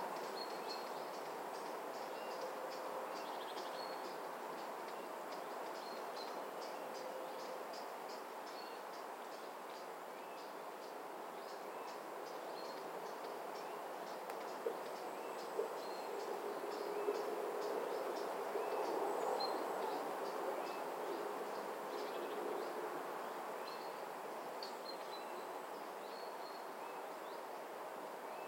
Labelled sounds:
Eurasian Blackcap (Sylvia atricapilla)